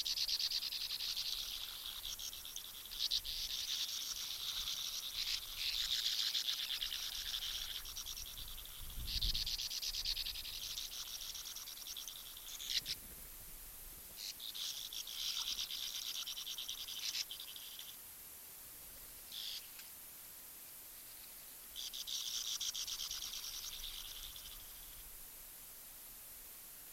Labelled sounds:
Sand Martin (Riparia riparia)